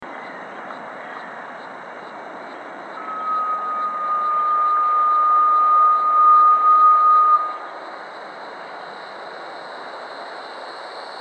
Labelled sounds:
Black-crowned Pitta (Erythropitta ussheri)
- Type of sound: song
- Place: Rainforest Discovery Centre, Sandakan, Sabah, Malaysia
- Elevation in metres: 50
- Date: 2009-11-01 09:10
- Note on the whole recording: Same bird as XC310345, XC310346. Probably same bird as XC310341. XC310342, XC310343